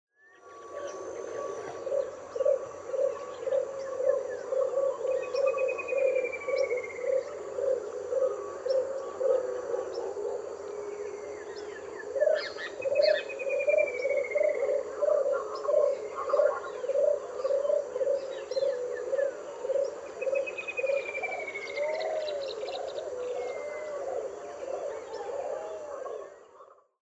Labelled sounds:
Scarlet-crowned Barbet (Capito aurovirens)
- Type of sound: song
- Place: El Vaticano wetland, Caquetá, Colombia
- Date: 2021-11-18 07:00